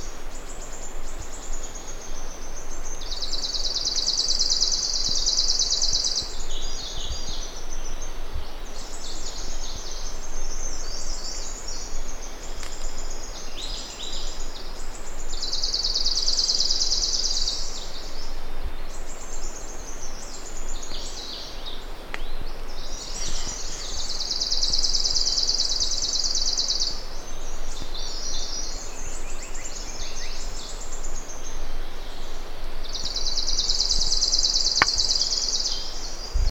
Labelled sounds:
Emei Leaf Warbler (Phylloscopus emeiensis)
- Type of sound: song